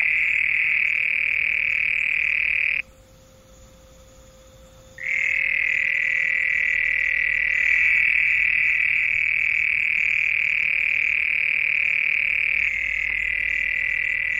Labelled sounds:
Rhinella granulosa